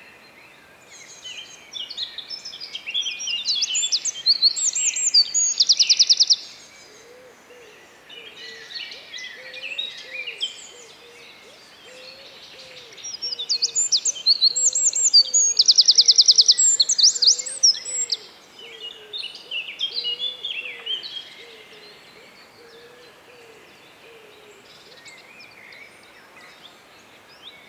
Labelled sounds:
Eurasian Wren (Troglodytes troglodytes)
- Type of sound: song